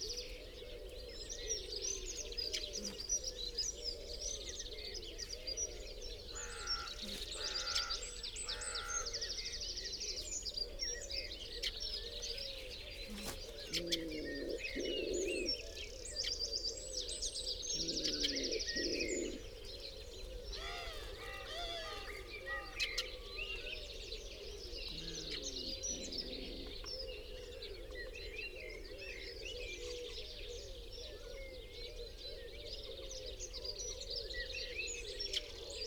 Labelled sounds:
Common Wood Pigeon (Columba palumbus)
- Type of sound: call